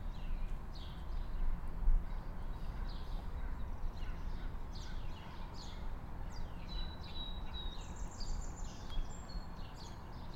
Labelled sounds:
Song Sparrow (Melospiza melodia)
- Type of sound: song